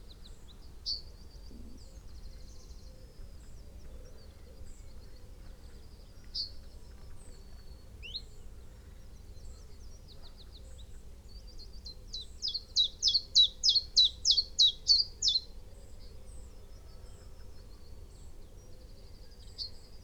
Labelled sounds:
Common Chiffchaff (Phylloscopus collybita)